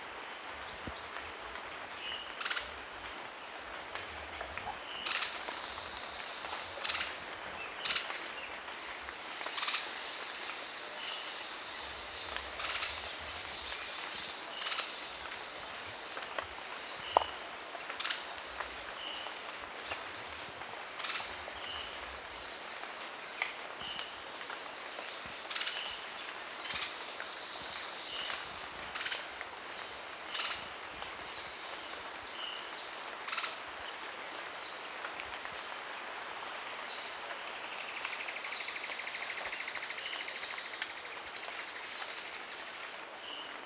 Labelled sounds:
Alagoas Foliage-gleaner (Philydor novaesi)